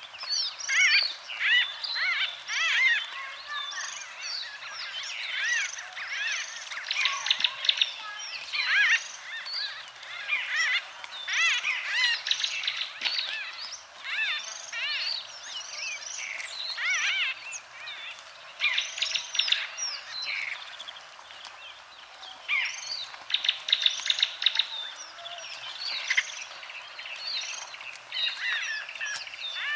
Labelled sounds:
White-fronted Bee-eater (Merops bullockoides)
- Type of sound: call